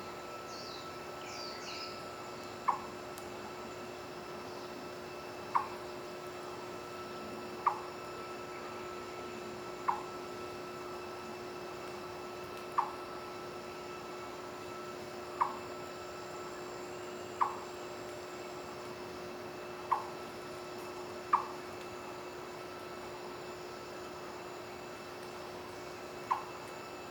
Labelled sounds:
Taiwan Barbet (Psilopogon nuchalis)